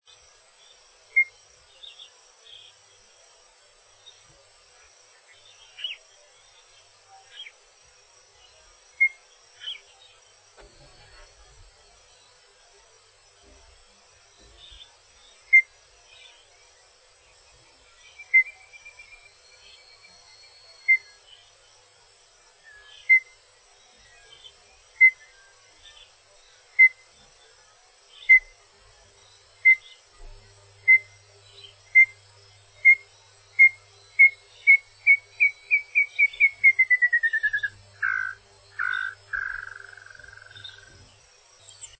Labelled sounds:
Small-billed Tinamou (Crypturellus parvirostris)
- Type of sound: song
- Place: San Miguel Potrero Departamento de Itapúa, Paraguay
- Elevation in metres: 280
- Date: 2001-09-28 07:00